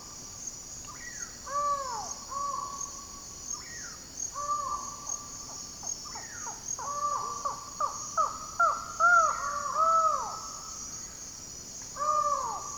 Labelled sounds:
Collared Forest Falcon (Micrastur semitorquatus)
- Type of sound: duet